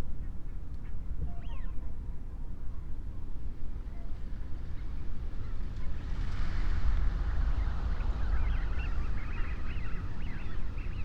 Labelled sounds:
Eurasian Wigeon (Mareca penelope)